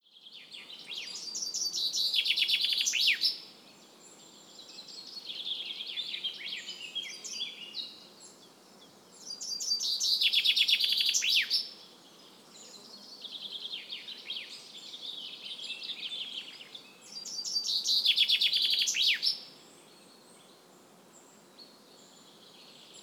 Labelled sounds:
Common Chaffinch (Fringilla coelebs)
- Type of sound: song
- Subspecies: coelebs
- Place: Bois des Fanges, Saint-Louis-et-Parahou, Aude, Occitanie, France
- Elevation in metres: 950
- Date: 2020-06-28 11:00
- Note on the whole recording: Stereo recording. Mics and recorder left unattended for 22 hours